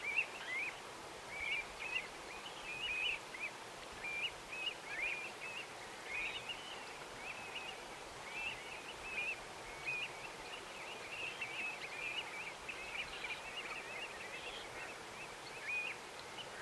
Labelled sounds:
Common Ringed Plover (Charadrius hiaticula)